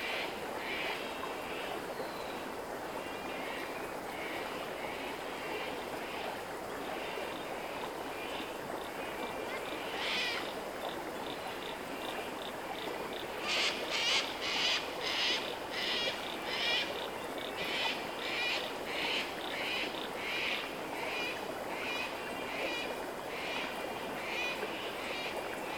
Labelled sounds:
Sulphur-crested Cockatoo (Cacatua galerita)
- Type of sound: call